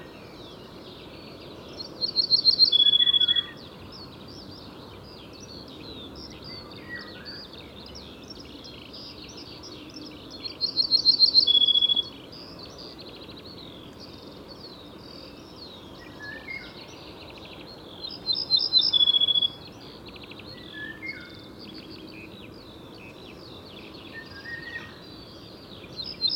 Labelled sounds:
Ortolan Bunting (Emberiza hortulana)
- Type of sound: song